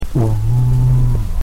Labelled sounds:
Greater Rhea (Rhea americana)
- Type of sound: song
- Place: Leopoldo de Bulhões - Goiás, Brazil
- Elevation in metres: 940
- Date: 2009-08-15 16:30
- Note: Margem esquerda do Rio dos Bois, plantação de soja